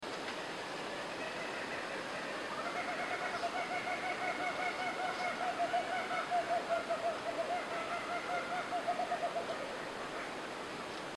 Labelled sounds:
Laughing Kookaburra (Dacelo novaeguineae)
- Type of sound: call
- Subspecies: novaeguineae
- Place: Seal Rocks, Great Lakes Council, New South Wales, Australia
- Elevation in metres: 10
- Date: 2016-07-04 18:00
- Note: Several birds calling at dusk